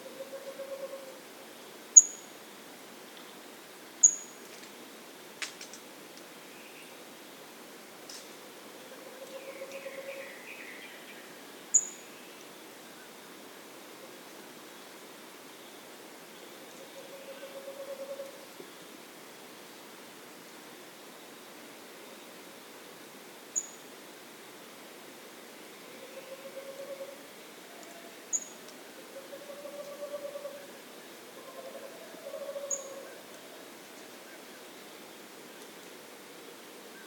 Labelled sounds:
Western Screech Owl (Megascops kennicottii)
- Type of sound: song
- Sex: female, male
- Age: adult
- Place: Rubio Canyon, Altadena, San Gabriel Mountains, Los Angeles County, California, United States
- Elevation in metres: 550
- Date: 2020-04-02 19:36
- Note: Male bouncing ball calls and female trills at dusk. Recorded along a deep canyon bottom in an area with canyon live oak, coast live oak, California bay, bigleaf maple, and chaparral. Equipment: Sony PCM-M10, Sennheiser ME62, and a Telinga 22 inch parabola mounted on a tripod. Edits: trimmed and normalized to -3 dB